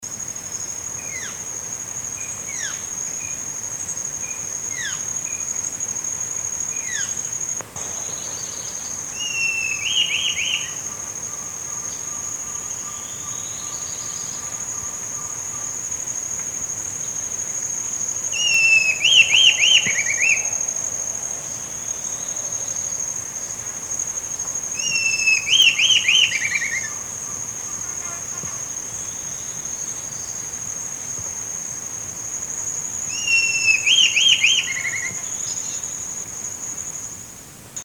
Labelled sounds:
Brown-billed Scythebill (Campylorhamphus pusillus)
- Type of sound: call, song
- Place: Esmeraldas: El Placer, Ecuador
- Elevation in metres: 670
- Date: 1984-07-05